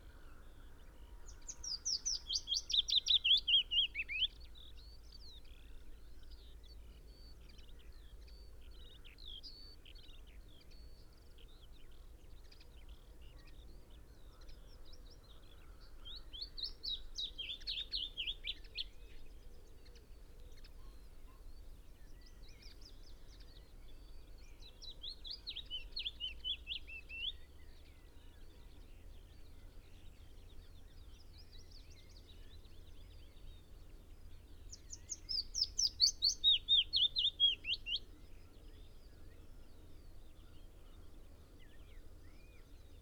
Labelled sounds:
Willow Warbler (Phylloscopus trochilus)